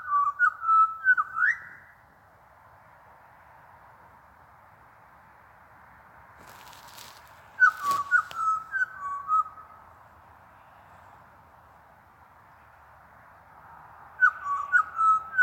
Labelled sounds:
Pied Butcherbird (Cracticus nigrogularis)
- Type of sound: call